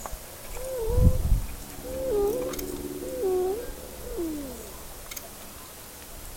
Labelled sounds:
Lesser Roadrunner (Geococcyx velox)
- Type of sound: song
- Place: Zona arqueológica de Xochicalco, Morelos, Mexico
- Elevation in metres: 1400
- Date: 2019-03-13 09:30